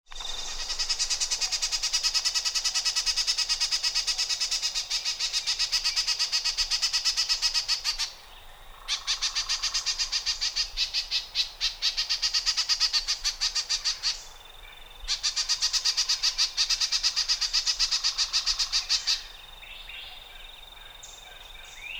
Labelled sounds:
White-eyed Vireo (Vireo griseus)
- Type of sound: alarm call
- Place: Glassboro, NJ, United States
- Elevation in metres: 40
- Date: 2014-06-28 05:47